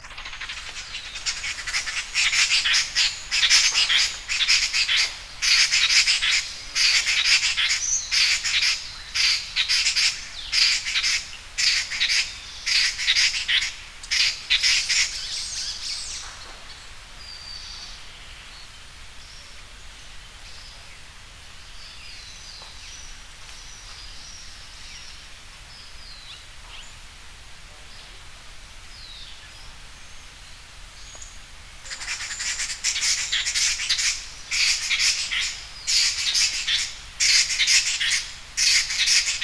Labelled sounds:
Band-backed Wren (Campylorhynchus zonatus)
- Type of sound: song
- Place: Palenque ruins, Chiapas, Mexico
- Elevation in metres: 50
- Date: 2003-04-08 08:45
- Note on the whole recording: ID certainty 100%. (Archiv. tape 162 side B track 5 seq. B)